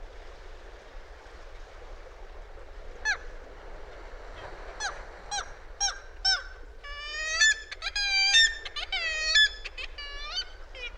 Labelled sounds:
Black-legged Kittiwake (Rissa tridactyla)
- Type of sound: call
- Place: Wicklow, County Wicklow, Ireland
- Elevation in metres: 0
- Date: 2022-05-02 22:00